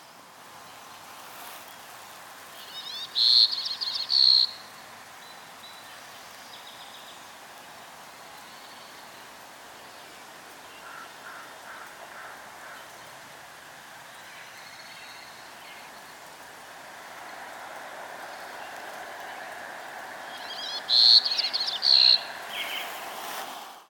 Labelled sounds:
White-crowned Sparrow (Zonotrichia leucophrys)
- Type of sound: song
- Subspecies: pugetensis
- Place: Blaine and Kearney (near Port Townsend), Jefferson County, Washington, United States
- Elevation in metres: 20
- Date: 2021-05-09 09:00